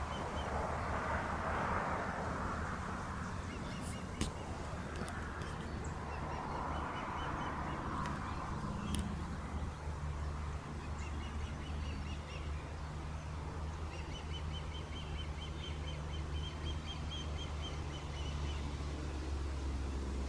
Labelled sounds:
Western Osprey (Pandion haliaetus)
- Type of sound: call